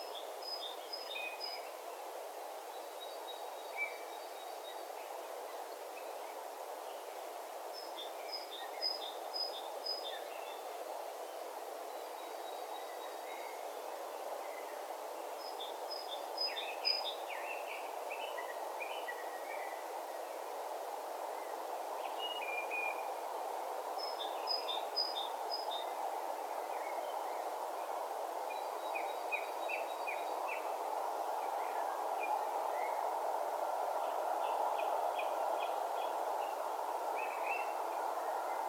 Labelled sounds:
Song Thrush (Turdus philomelos)
- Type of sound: song